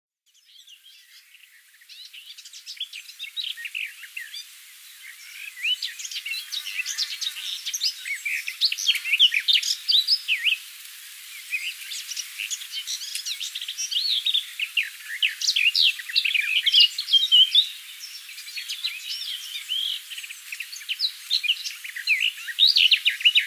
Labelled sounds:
Garden Warbler (Sylvia borin)
- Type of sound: song
- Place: Laarne, East Flanders, Flemish Region, Belgium
- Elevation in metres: 5
- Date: 2013-06-07 17:00